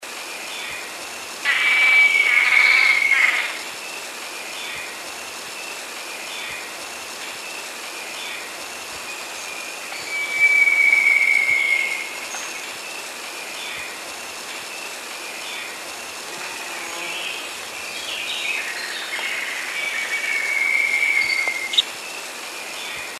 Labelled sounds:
Little Tinamou (Crypturellus soui)
- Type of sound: call
- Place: Estação Ecológica de Murici, Murici, Alagoas, Brazil
- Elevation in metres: 580
- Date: 2007-04-20 6:52
- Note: DCB 578-6b